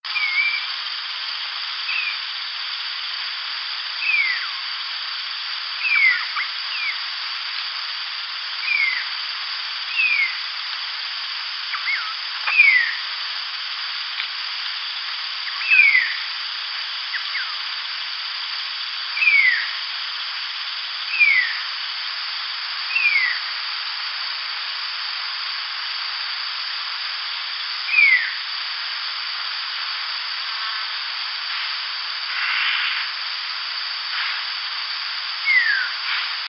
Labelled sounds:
Red-winged Starling (Onychognathus morio)
- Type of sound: song
- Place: Ukami Forest, Udzungwa Mts, Iringa Region, Tanzania
- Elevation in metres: 1600
- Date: 2003-03-16
- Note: This ID of this recording has not yet been independently confirmed Certainty ID: ? %. After uploading I became in doubt and think now that it might be the Slender-billed Starling (Onychognathus tenuirostris). Birds seen but not too well. Have tried to matched it with other starlings records of know species identity but have not found, any so far, to match. Used filter in order to remove the many sounds from insects. Change of ID to Red-winged starling, following James Bradley's advice